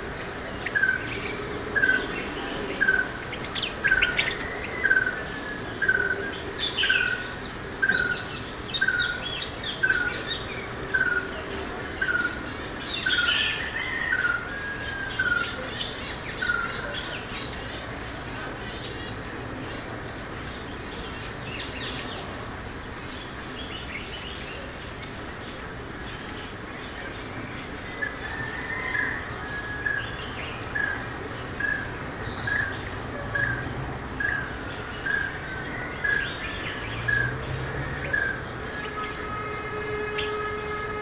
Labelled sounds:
Yellow-fronted Tinkerbird (Pogoniulus chrysoconus)
- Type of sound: song